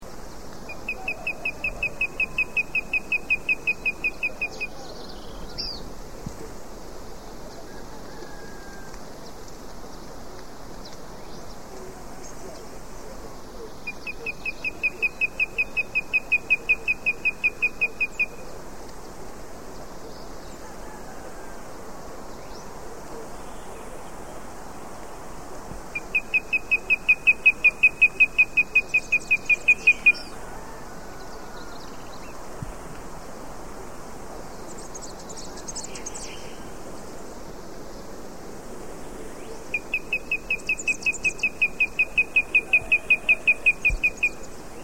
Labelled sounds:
Olive-crowned Crescentchest (Melanopareia maximiliani)
- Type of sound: song
- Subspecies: maximiliani
- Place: Isikuni, near Inquisivi, La Paz, Bolivia
- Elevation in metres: 2850
- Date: 1993-12-06 7:00
- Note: And one in background. No playback.Jumbling song is unknown to me